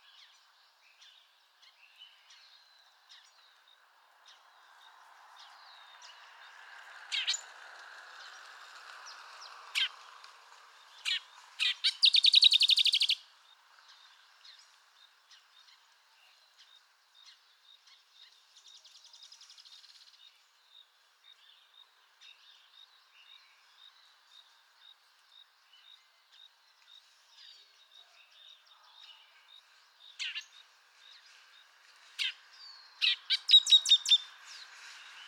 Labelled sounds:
White-throated Towhee (Melozone albicollis)
- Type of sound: song